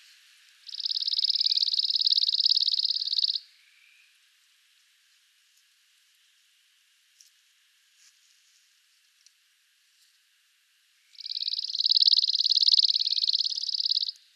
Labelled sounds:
Chipping Sparrow (Spizella passerina)
- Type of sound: song